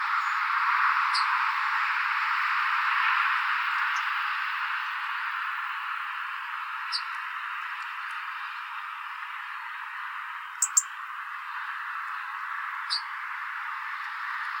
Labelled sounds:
Yellowhammer (Emberiza citrinella)
- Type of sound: call, flight call
- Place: Bobingen / Schwettinger -in Bayern, Germany
- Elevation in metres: 516
- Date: 2019-09-24